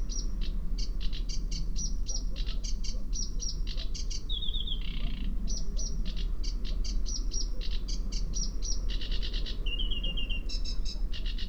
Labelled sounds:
Sedge Warbler (Acrocephalus schoenobaenus)
- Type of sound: song